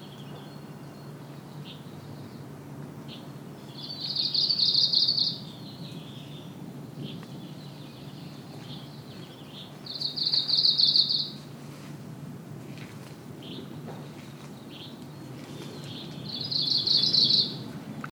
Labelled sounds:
Japanese Leaf Warbler (Phylloscopus xanthodryas)
- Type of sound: song